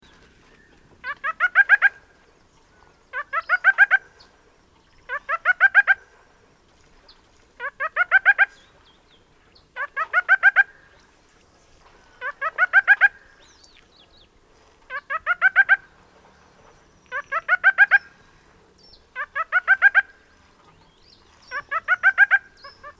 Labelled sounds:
Utcubamba Tapaculo (Scytalopus intermedius)
- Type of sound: song
- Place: Abra Barro Negro, Amazonas, Peru
- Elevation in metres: 3500
- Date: 2012-10-29 06:45
- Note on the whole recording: natural vocalization; song from a male bird that was moving low through some roadside scrub in a mostly cutover area